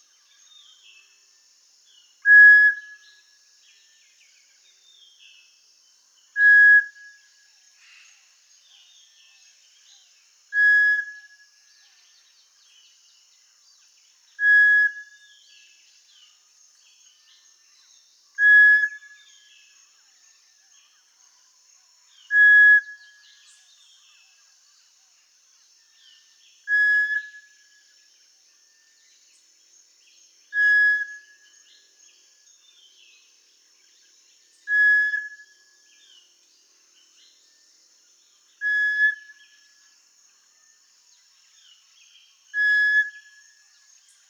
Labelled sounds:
Cinereous Tinamou (Crypturellus cinereus)
- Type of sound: song